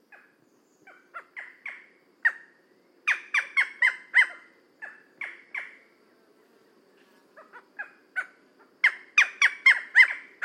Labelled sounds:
Barred Forest Falcon (Micrastur ruficollis)
- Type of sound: song
- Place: Ciénaga, Magdalena, Colombia
- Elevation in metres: 1900
- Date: 2016-12-20 09:30